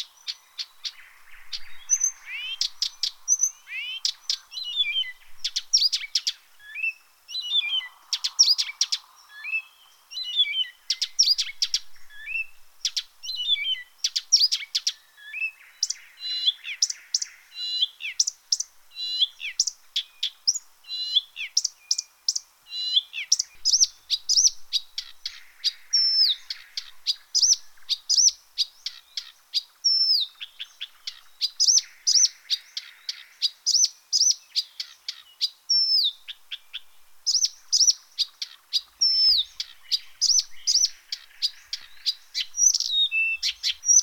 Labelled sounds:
Blyth's Reed Warbler (Acrocephalus dumetorum)